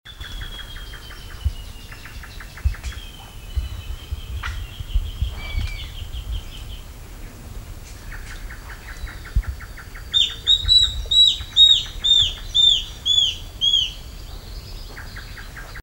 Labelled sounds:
Pale-tipped Inezia (Inezia caudata)
- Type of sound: song
- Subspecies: caudata
- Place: Karanambo Lodge, Guyana
- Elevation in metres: 100
- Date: 2012-01-27 11:00